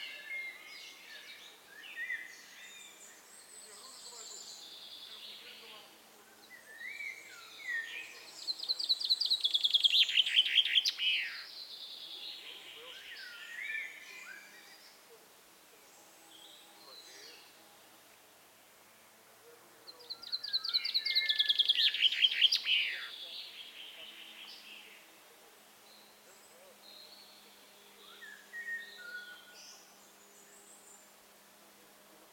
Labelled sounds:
Common Chaffinch (Fringilla coelebs)
- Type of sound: song